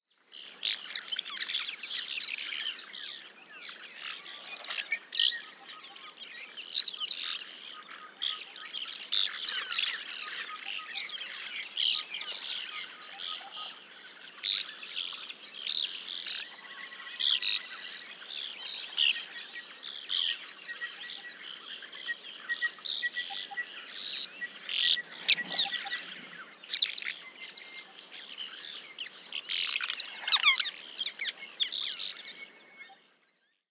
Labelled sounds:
Fairy Martin (Petrochelidon ariel)
- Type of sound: call, song
- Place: Tibooburra, New South Wales, Australia
- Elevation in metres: 180
- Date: 2016-09-06 08:00
- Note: Calls from a large flock in flight near a breeding colony